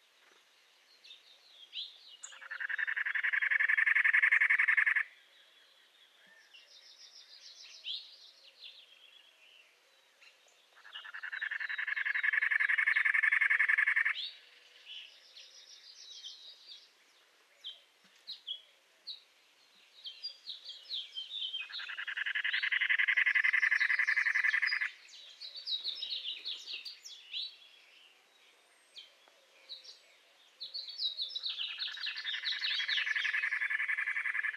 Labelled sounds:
Cactus Wren (Campylorhynchus brunneicapillus)
- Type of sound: song